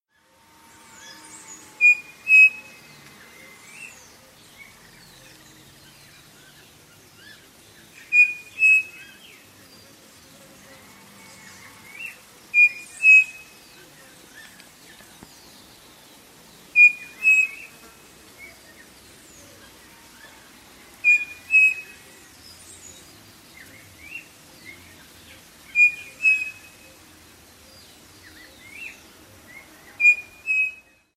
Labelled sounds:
Striped Cuckoo (Tapera naevia)
- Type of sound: call
- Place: Reserva Natural Cauquitá, Colombia
- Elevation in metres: 1100
- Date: 2018-03-23 12:00